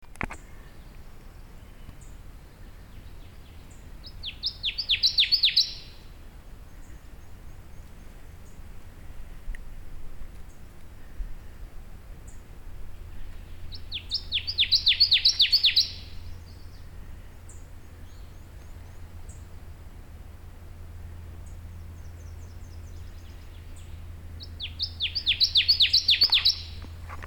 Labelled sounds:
Connecticut Warbler (Oporornis agilis)
- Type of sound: song
- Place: Sax-Zim Bog, St. Louis Co., Minnesota, United States
- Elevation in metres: 400
- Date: 2015-06-01 06:30
- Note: Singing from top of tree in spruce bog